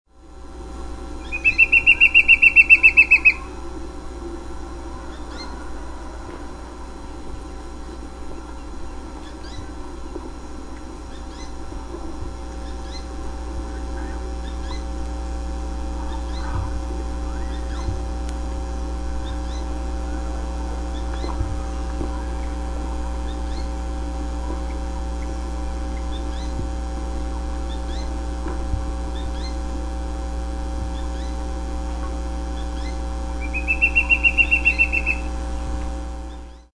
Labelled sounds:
Western Fire-eye (Pyriglena maura)
- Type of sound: song
- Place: Porompata area, Puno, Peru
- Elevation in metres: 1670
- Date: 2011-05-27 13:20